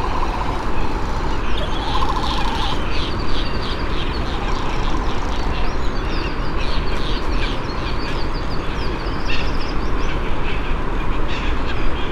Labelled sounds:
Great Frigatebird (Fregata minor)